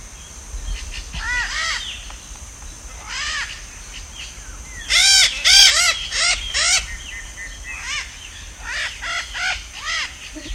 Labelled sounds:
Red-shouldered Macaw (Diopsittaca nobilis)
- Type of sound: call